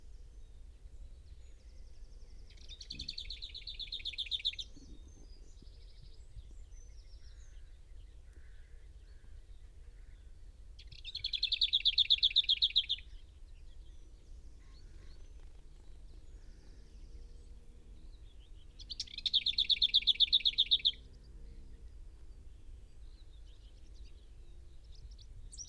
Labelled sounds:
Lesser Whitethroat (Curruca curruca)
- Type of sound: song
- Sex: male
- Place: Ryedale District (near West Heslerton), North Yorkshire, England, United Kingdom
- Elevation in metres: 170
- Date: 2015-06-04 06:43